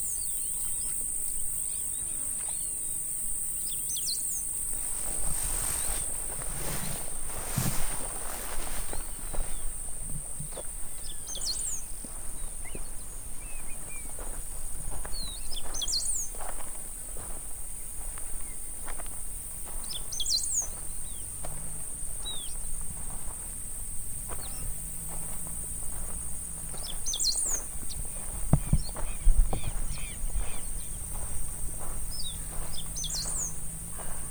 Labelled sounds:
Ibera Seedeater (Sporophila digiacomoi)
- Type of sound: song